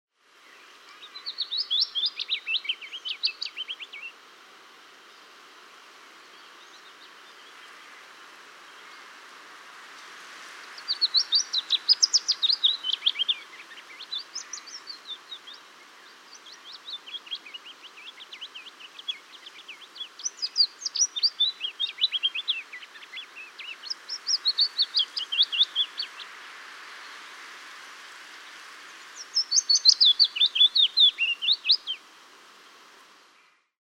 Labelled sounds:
Willow Warbler (Phylloscopus trochilus)
- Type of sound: song
- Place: Lukusuzi NP, Eastern province, Zambia
- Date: 2017-12-08 09:00